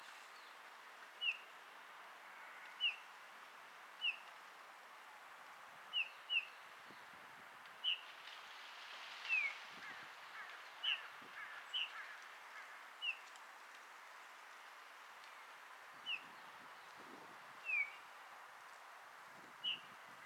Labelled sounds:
Eurasian Bullfinch (Pyrrhula pyrrhula)
- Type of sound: song
- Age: adult
- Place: Forest NW Eckenhagen, Germany
- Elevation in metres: 340
- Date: 2023-03-01 14:12